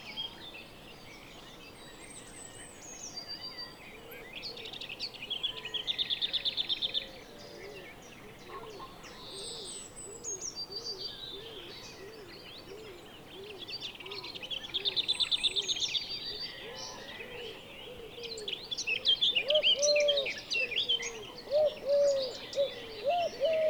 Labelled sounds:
Eurasian Collared Dove (Streptopelia decaocto)
- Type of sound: song